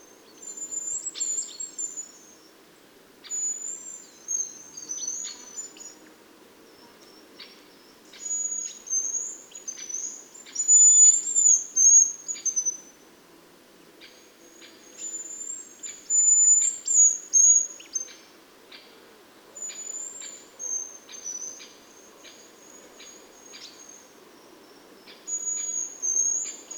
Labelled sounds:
Hazel Grouse (Tetrastes bonasia)